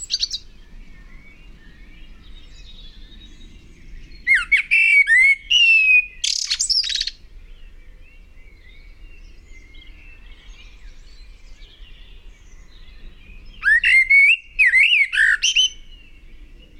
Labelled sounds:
Common Blackbird (Turdus merula)
- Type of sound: song